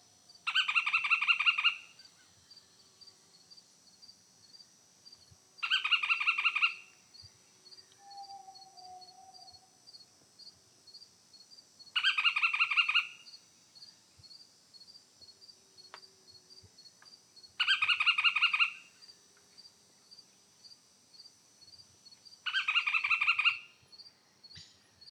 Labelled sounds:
White-eyed Foliage-gleaner (Automolus leucophthalmus)
- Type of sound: song